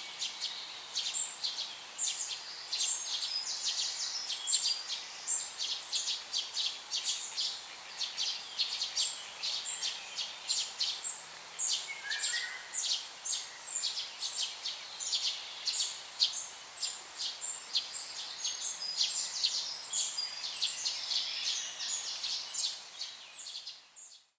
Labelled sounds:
Eurasian Tree Sparrow (Passer montanus)